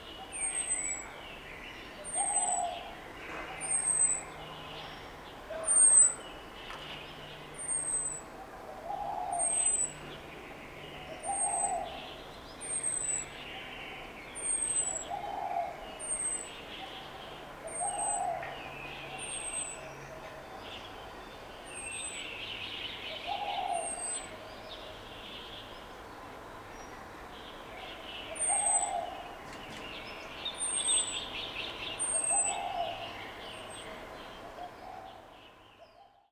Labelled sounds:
Pale Thrush (Turdus pallidus)